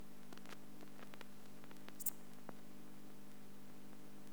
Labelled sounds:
Perez's Saddle Bush-cricke (Parasteropleurus perezii)
- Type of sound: calling song
- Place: Valencia, Sierra Gorda bei Bellus, 30 km nördl. Alcoy, Spain
- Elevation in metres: 250
- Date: 1980-09-27